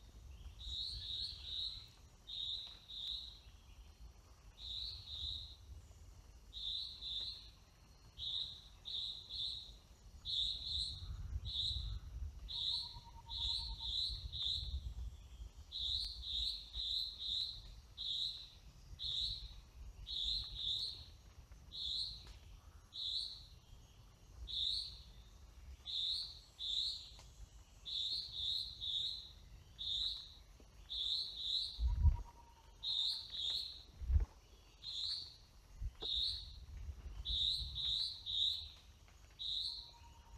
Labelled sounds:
Yellow-bellied Bulbul (Alophoixus phaeocephalus)
- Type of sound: alarm call